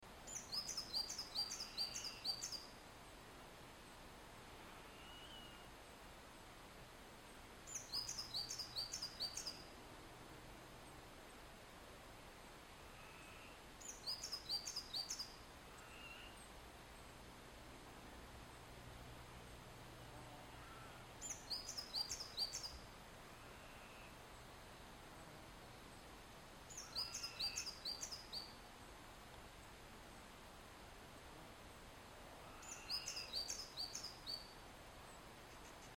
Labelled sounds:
Mistletoebird (Dicaeum hirundinaceum)
- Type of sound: call
- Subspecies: hirundinaceum
- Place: Long Forest, Victoria, Australia
- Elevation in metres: 170
- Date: 2014-11-22 10:00